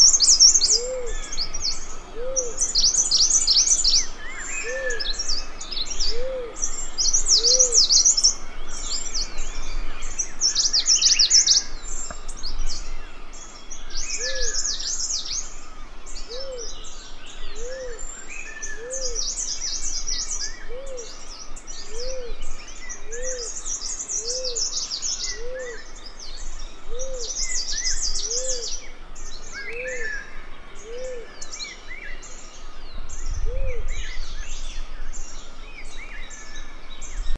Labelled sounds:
Barred Cuckoo-Dove (Macropygia unchall)
- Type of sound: call